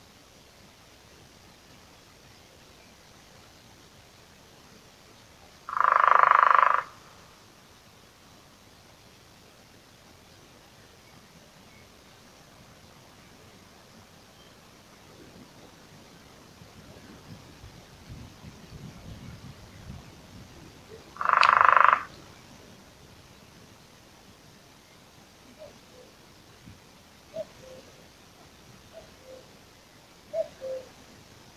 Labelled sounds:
Lesser Spotted Woodpecker (Dryobates minor)
- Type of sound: drumming